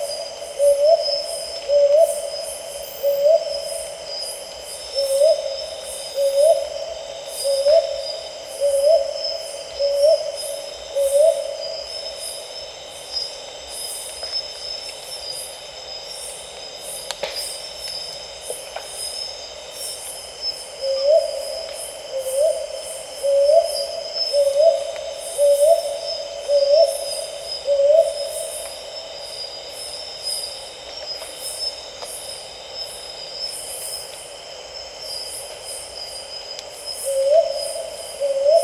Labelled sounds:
Brown Hawk-Owl (Ninox scutulata)
- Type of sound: song